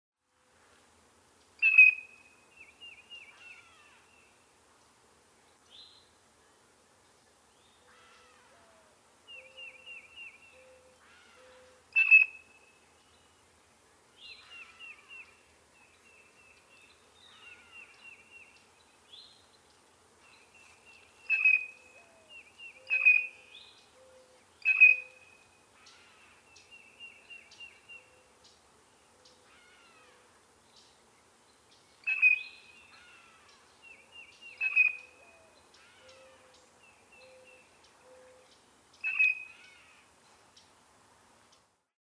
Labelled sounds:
Blue Jay (Cyanocitta cristata)
- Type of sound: call
- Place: Pine Flatwoods Trail, Merritt Island NWR, Brevard County, Florida, United States
- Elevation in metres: 0
- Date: 2014-02-26 09:58
- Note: bobbed head as calling